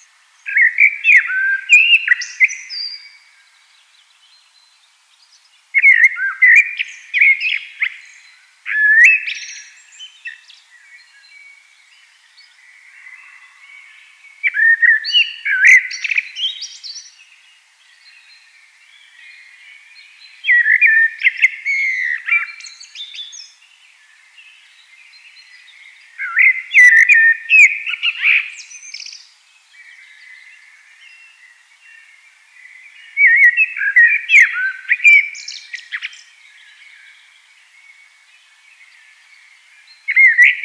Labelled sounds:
Common Blackbird (Turdus merula)
- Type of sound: song